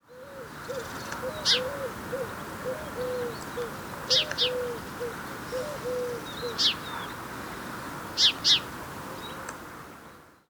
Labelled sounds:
House Sparrow (Passer domesticus)
- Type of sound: call
- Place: Luz de Tavira, Tavira, Faro, Portugal
- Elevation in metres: 0
- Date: 2022-02-04 11:09